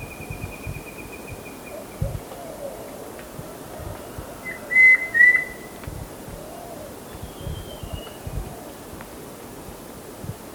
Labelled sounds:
Yellow-breasted Antpitta (Grallaria flavotincta)
- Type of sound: song